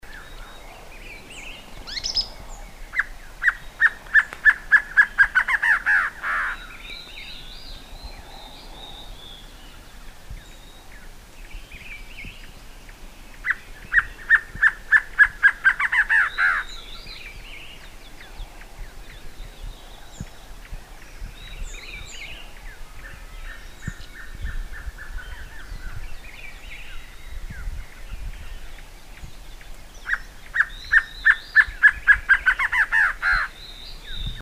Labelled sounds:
Silvery-cheeked Antshrike (Sakesphorus cristatus)
- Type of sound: song
- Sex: male
- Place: Chapada do Araripe (Ceara), Brazil
- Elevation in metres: 440
- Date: 2012-12-01 07:00